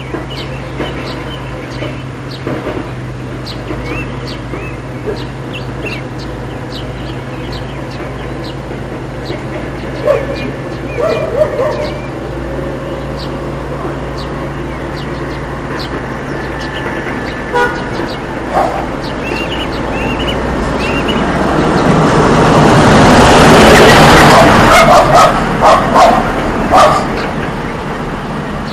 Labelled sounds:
Song Thrush (Turdus philomelos)
- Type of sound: song